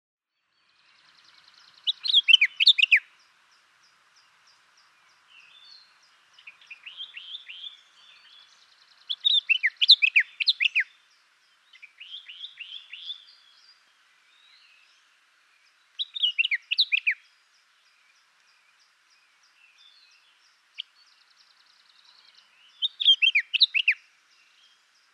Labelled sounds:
Bush Blackcap (Sylvia nigricapillus)
- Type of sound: song
- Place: Sani Pass road, Kwazulu-Natal, South Africa
- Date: 2014-10-28 07:00